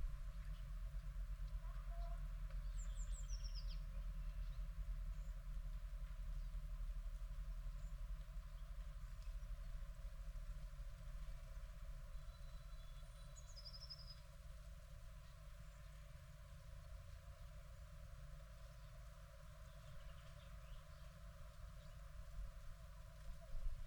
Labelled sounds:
Eurasian Blue Tit (Cyanistes caeruleus)